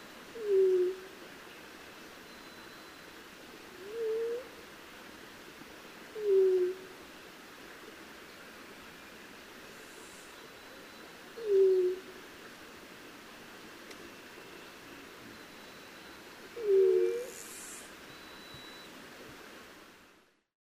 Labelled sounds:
Lined Quail-Dove (Zentrygon linearis)